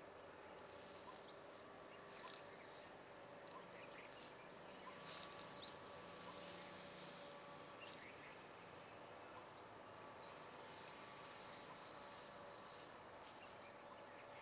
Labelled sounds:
Purple Sunbird (Cinnyris asiaticus)